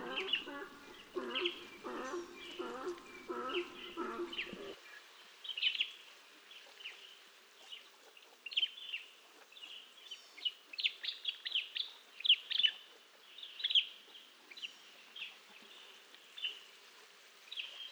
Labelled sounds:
Grey Silky-flycatcher (Ptiliogonys cinereus)
- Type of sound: call